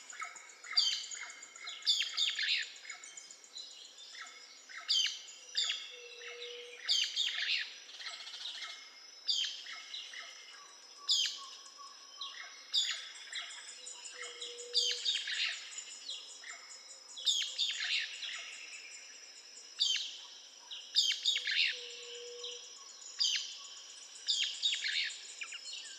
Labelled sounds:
Social Flycatcher (Myiozetetes similis)